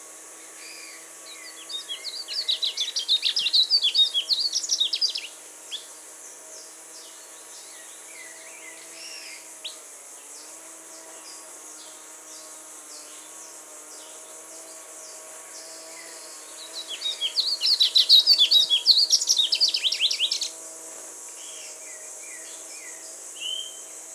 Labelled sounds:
Grey Seedeater (Sporophila intermedia)
- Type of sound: song
- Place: Mana Dulce, Cundinamarca, Colombia
- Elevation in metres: 380
- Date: 2020-04-15 09:30
- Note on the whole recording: same ind. as XC557237